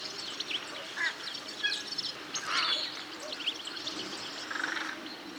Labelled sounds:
Squacco Heron (Ardeola ralloides)
- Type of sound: flight call
- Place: Rogliano, Haute-Corse, Corse, France
- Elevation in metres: 0
- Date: 2023-05-03 09:00